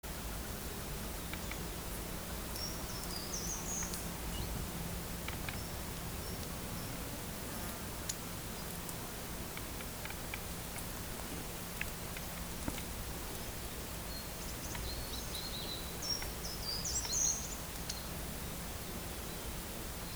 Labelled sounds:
Short-toed Treecreeper (Certhia brachydactyla)
- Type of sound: call
- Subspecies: rossocaucasica
- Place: Abchasia, Pizunda, Georgia
- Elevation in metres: 80
- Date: 2014-08-21 09:30